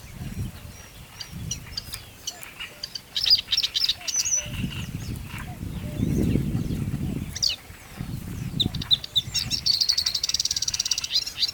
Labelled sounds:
Bluethroat (Luscinia svecica)
- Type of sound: song
- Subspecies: pallidogularis
- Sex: male
- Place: Dombarovsky District, Orenburgskaya oblast, Russian Federation
- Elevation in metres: 280
- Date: 2014-05-18 05:00